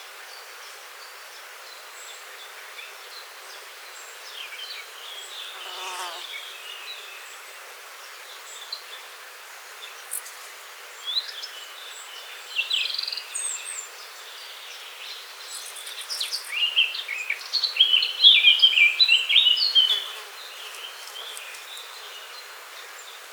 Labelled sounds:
Eurasian Blackcap (Sylvia atricapilla)
- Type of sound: song